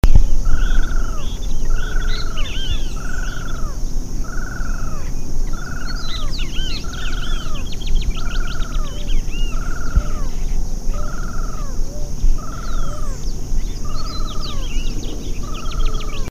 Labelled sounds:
Ash-throated Crake (Mustelirallus albicollis)
- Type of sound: song
- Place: Colombia, Valle del Cauca, Municipio de Andalucía, Corregimiento Campo Alegre, Finca Charco de Oro, Humedal La Bolsa
- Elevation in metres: 900
- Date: 2010-03-16 17:00